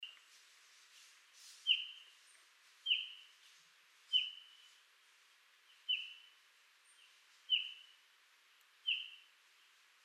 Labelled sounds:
Guatemalan Tyrannulet (Zimmerius vilissimus)
- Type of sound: call
- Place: Campamento El Triunfo, Chiapas, Mexico
- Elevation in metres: 1900
- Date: 2015-03-25 11:49
- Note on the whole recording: not seen; calling from the canopy of tall, primary forest; a steady call series, then long gaps to isolated calls